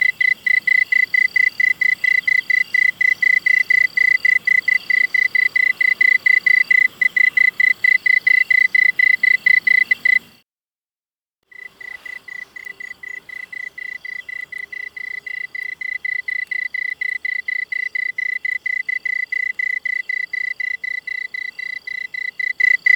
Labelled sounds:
Oecanthus filiger
- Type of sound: calling song